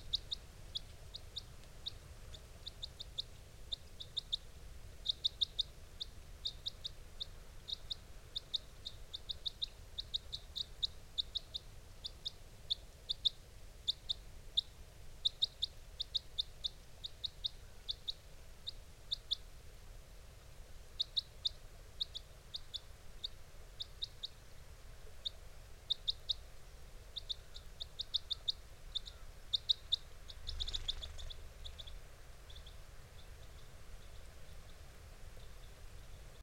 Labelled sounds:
Red Crossbill (Loxia curvirostra)